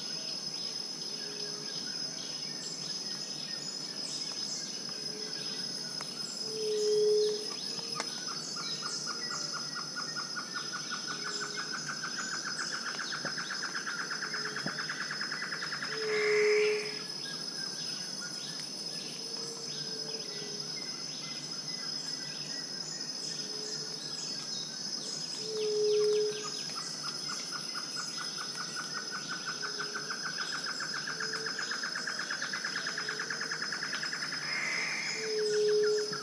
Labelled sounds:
Great Antshrike (Taraba major)
- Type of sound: song